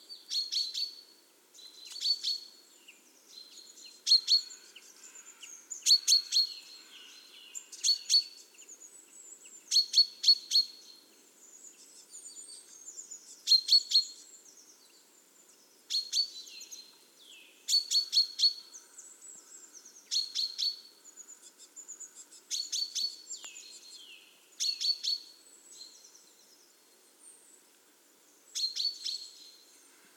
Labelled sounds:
Common Chaffinch (Fringilla coelebs)
- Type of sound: call
- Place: Raizeux, Yvelines, Île-de-France, France
- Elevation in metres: 140
- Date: 2021-02-14 07:30